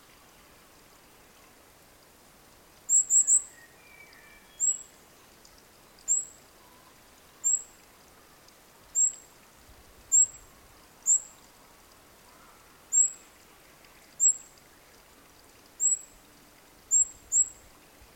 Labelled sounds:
Goldcrest (Regulus regulus)
- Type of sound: call